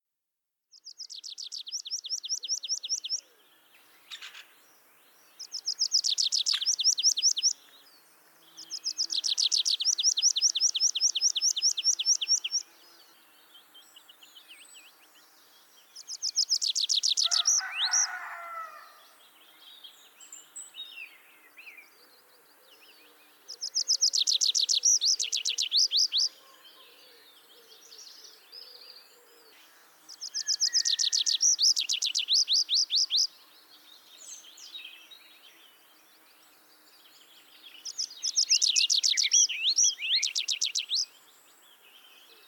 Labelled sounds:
Tree Pipit (Anthus trivialis)
- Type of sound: song
- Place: Great Britain, Dorback Road, Scotland, United Kingdom
- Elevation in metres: 260
- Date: 2019-05-04 07:00